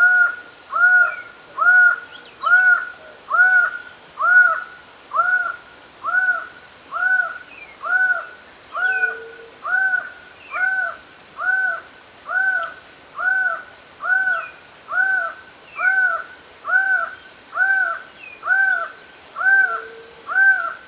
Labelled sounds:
Laughing Falcon (Herpetotheres cachinnans)